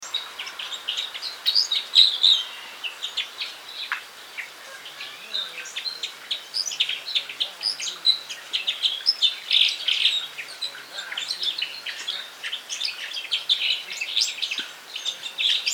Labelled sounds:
Red Crossbill (Loxia curvirostra)
- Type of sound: subsong?
- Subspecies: balearica
- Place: Gorg Blau, Mallorca, Spain
- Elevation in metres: 750
- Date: 2019-08-09